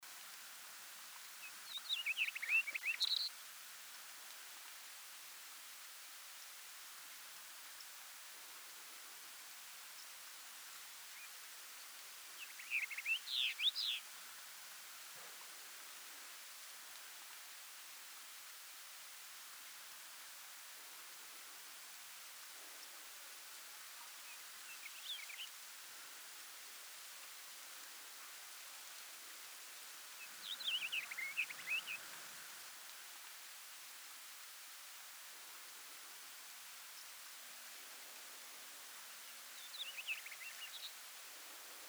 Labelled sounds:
White-crowned Wheatear (Oenanthe leucopyga)
- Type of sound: song
- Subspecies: leucopyga
- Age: adult
- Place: Lac Yasmina (grounds of Hotel Yasmina), Morocco
- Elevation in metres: 750
- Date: 2022-12-08 12:42